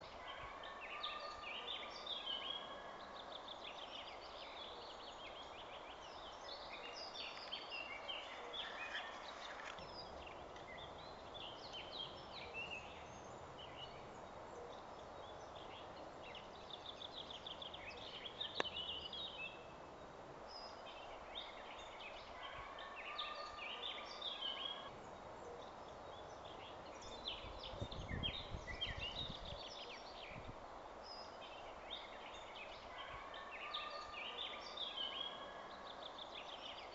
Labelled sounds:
Garden Warbler (Sylvia borin)
- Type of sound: song
- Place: Zvenigovsky District, Mari El Republic, Russian Federation
- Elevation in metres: 70
- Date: 2013-05-09 10:00